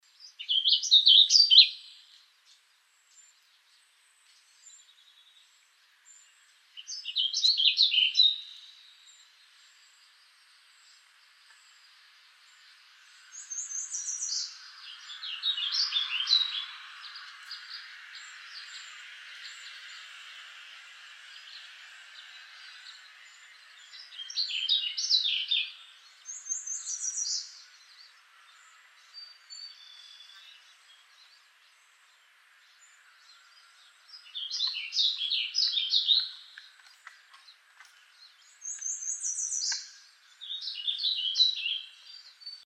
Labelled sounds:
Warbling Vireo (Vireo gilvus)
- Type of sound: song
- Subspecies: swainsoni
- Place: Stewart, British Columbia, Canada
- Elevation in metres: 20
- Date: 2014-06-22 14:23
- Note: Individual No 2 recorded here today